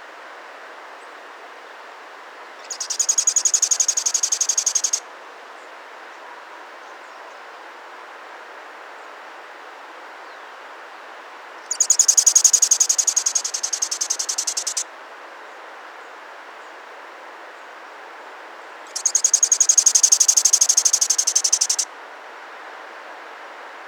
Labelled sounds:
Rusty-crowned Tit-Spinetail (Leptasthenura pileata)
- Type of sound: call